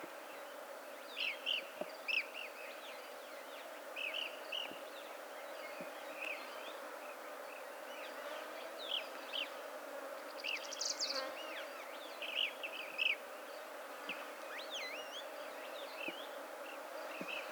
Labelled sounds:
Blue-cheeked Bee-eater (Merops persicus)
- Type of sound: flight call
- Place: Ayn Hamran, Dhofar Governorate, Oman
- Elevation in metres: 110
- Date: 2021-11-08 09:00